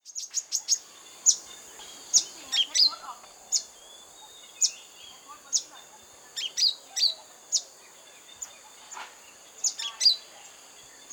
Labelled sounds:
Brown-throated Sunbird (Anthreptes malacensis)
- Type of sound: call, song
- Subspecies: malacensis
- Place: Thai Samakkhi Village, Amphoe Wang Nam Khiao, Chang Wat Nakhon Ratchasima, Thailand
- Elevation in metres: 440
- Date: 2020-08-08 17:17